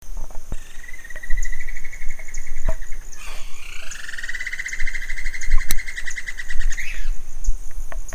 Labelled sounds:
Cinnamon-throated Woodcreeper (Dendrexetastes rufigula)
- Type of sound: song
- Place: Ramal Seringal Cachoeira, Xapuri, Acre, Brazil
- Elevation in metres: 260
- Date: 2013-06-24 08:00